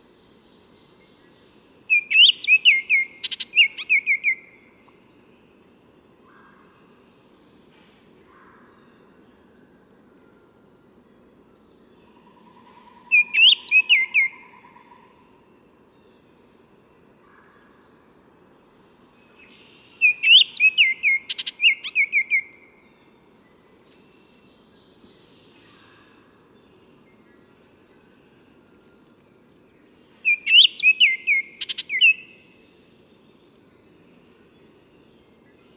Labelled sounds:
Baltimore Oriole (Icterus galbula)
- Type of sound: song